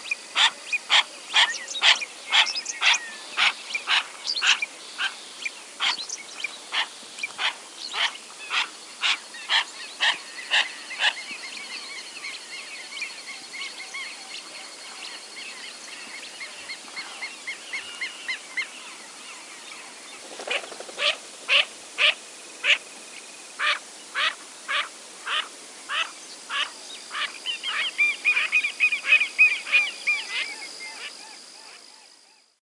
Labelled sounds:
Yellow-billed Teal (Anas flavirostris)
- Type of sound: song